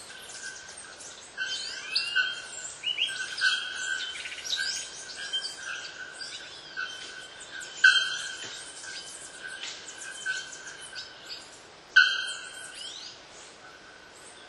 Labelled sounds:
Bare-throated Bellbird (Procnias nudicollis)
- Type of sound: song